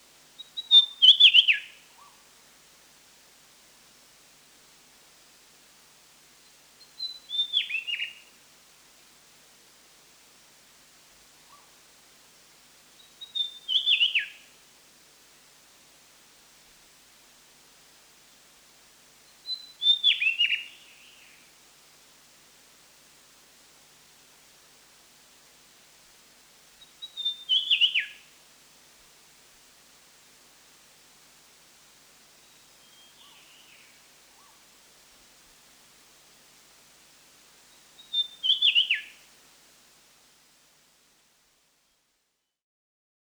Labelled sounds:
Grey-bellied Tesia (Tesia cyaniventer)
- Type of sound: song